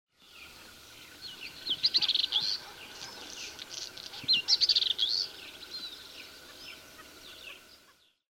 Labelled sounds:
Black Redstart (Phoenicurus ochruros)
- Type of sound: song
- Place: Mountains near Chaka, Qinghai, China
- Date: 2019-07-09 08:00